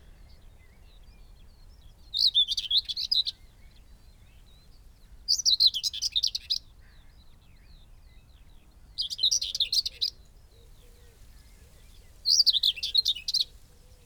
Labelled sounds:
Common Whitethroat (Curruca communis)
- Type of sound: song